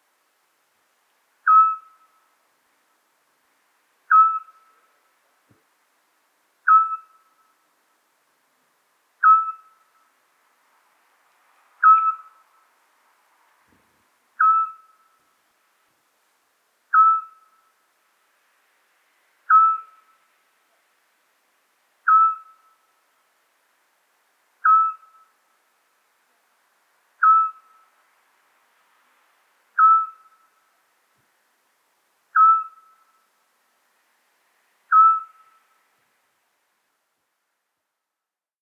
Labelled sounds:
Eurasian Scops Owl (Otus scops)
- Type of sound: song